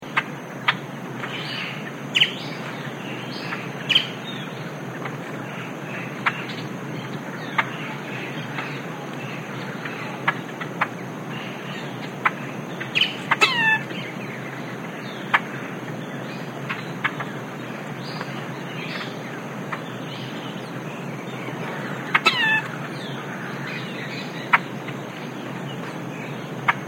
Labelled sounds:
Velvet-fronted Grackle (Lampropsar tanagrinus)
- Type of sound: call
- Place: General location in Beni department, Beni, Bolivia
- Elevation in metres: 125
- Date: 1998-06-30 8:43
- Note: While foraging. Party of at least twelve. LNS# 101774. Scores for descending calls